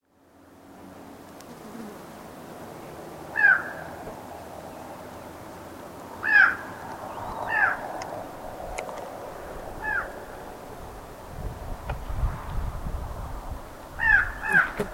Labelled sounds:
Fan-tailed Raven (Corvus rhipidurus)
- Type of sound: call
- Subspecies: stanleyi
- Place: Wadi Mujib Reserve, Jordan
- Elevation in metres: -100
- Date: 2010-12-28 12:03